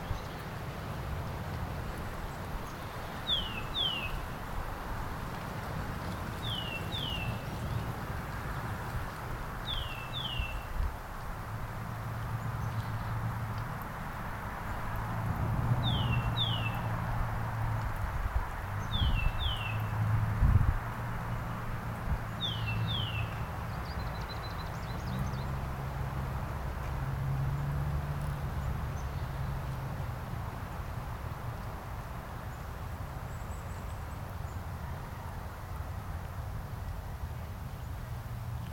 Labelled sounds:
Tufted Titmouse (Baeolophus bicolor)
- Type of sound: call